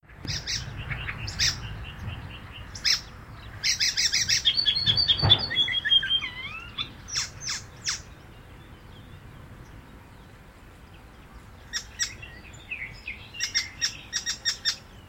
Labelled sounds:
Icterine Warbler (Hippolais icterina)
- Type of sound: song
- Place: Berlin, Berlin, Germany
- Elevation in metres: 70
- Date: 2015-04-28 00:00